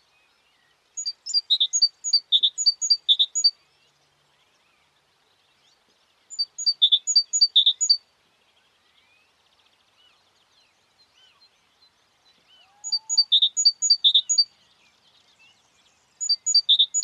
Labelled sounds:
Great Tit (Parus major)
- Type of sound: song